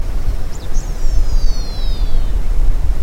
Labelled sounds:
Yellowish Pipit (Anthus lutescens)
- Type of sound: song
- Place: Estação Ecológica Mata Preta, Abelardo Luz, Santa Catarina, Brazil
- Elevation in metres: 950
- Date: 2014-03-28 09:00